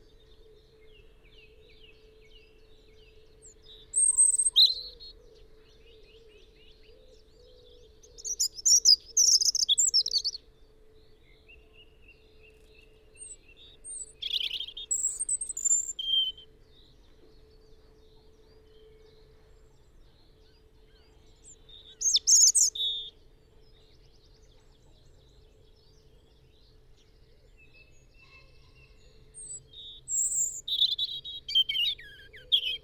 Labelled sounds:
European Robin (Erithacus rubecula)
- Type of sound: song